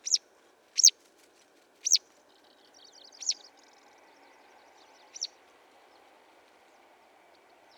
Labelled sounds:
Citrine Wagtail (Motacilla citreola)
- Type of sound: flight call
- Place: Slyudyansky District, Irkutsk Oblast, Russian Federation
- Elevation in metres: 460
- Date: 2019-06-27 18:00